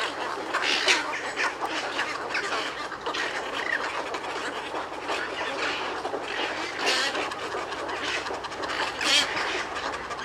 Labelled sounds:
Western Cattle Egret (Bubulcus ibis)